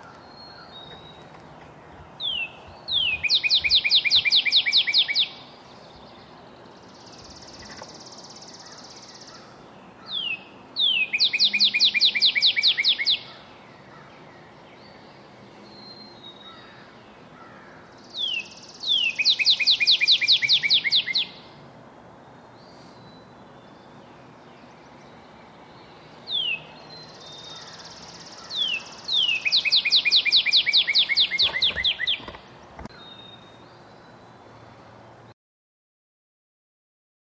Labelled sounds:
Northern Cardinal (Cardinalis cardinalis)
- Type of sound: song